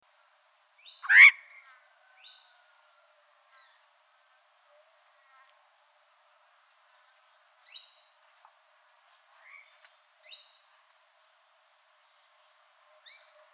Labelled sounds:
Black-hooded Oriole (Oriolus xanthornus)
- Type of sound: call, song
- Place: Aldona, North Goa, Goa, India
- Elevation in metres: 0
- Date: 2012-10-02 17:22